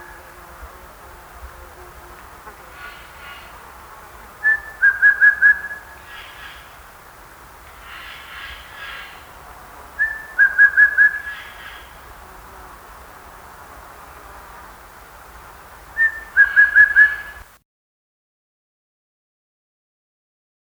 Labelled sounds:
Bay Antpitta (Grallaria capitalis)
- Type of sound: song